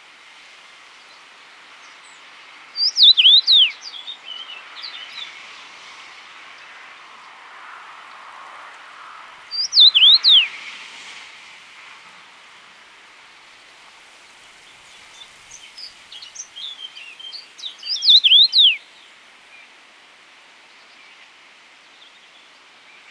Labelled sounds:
Common Rosefinch (Carpodacus erythrinus)
- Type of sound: song